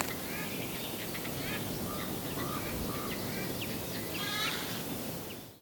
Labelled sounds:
Eurasian Jay (Garrulus glandarius)
- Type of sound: flight call
- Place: Uppsala, Uppsala County, Sweden
- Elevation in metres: 40
- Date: 2022-04-11 07:20